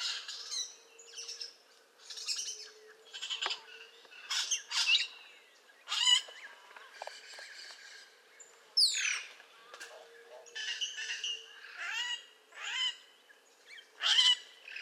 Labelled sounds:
Mexican Cacique (Cassiculus melanicterus)
- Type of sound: call